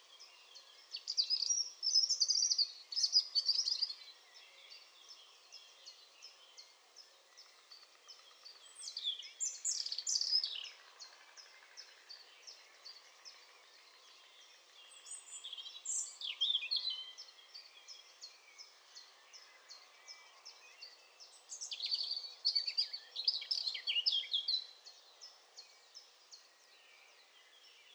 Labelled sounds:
White Stork (Ciconia ciconia)
- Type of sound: song
- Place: Arrondissement de Bernay (near Foulbec), Eure, Normandie, France
- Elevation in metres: 0
- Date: 2022-05-16 16:43
- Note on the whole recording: Tascam DR05X and Dodotronic parabole. Under the rain